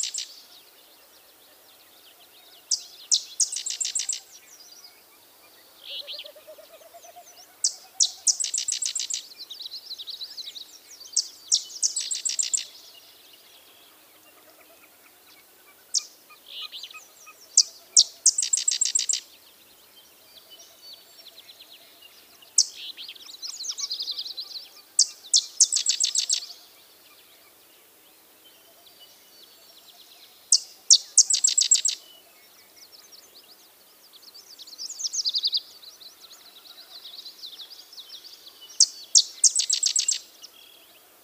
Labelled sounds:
Sedge Wren (Cistothorus stellaris)